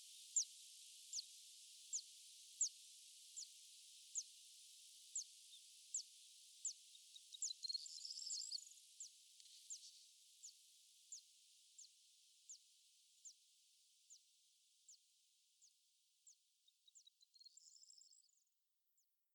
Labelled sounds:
Corn Bunting (Emberiza calandra)
- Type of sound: song